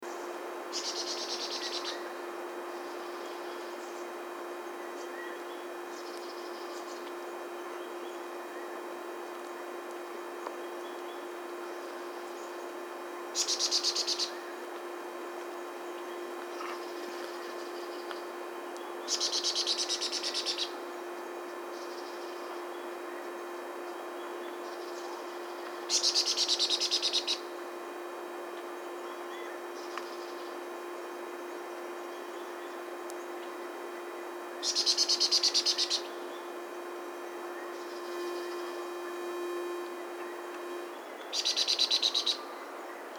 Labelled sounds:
Streak-throated Barwing (Actinodura waldeni)
- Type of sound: call
- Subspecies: daflaensis
- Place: Mishmi Hills, rd up to Muyudia hotel, Arunachal Pradesh, India
- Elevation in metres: 1900
- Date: 2013-04-13 16:20